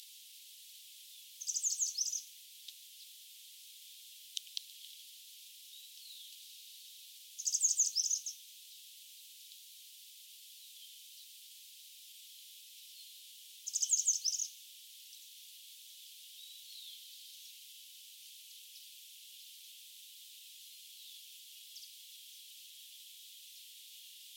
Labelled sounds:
Rusty Flowerpiercer (Diglossa sittoides)
- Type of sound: call
- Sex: male
- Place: Bogota, Cundinamarca, Universidad Nacional de Colombia, Colombia
- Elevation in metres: 2600
- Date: 2013-04-08 08:07
- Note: One bird singing in tree. 20m to mic